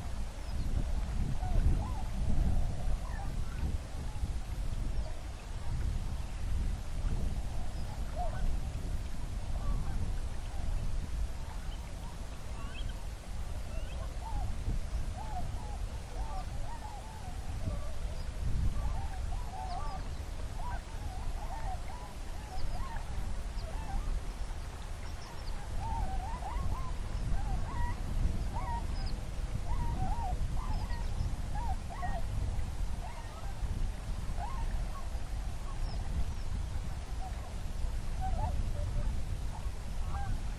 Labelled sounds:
Tundra Swan (Cygnus columbianus)
- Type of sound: call